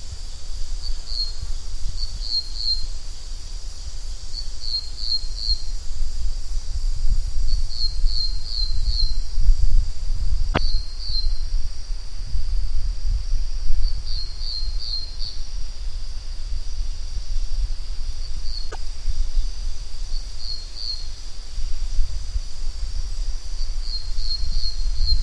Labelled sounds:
Javan Bush Warbler (Locustella montis)
- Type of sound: song